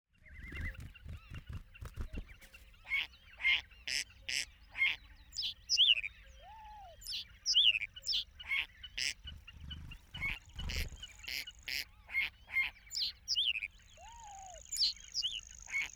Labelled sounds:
Whinchat (Saxicola rubetra)
- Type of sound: flight call, song, subsong
- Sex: female, male
- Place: Biebrza and Narew Valley, Poland
- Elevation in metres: 110
- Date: 2020-05-12 05:00